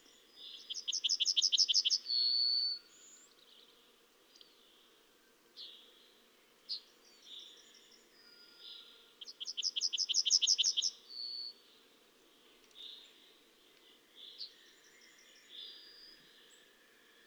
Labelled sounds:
Yellowhammer (Emberiza citrinella)
- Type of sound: song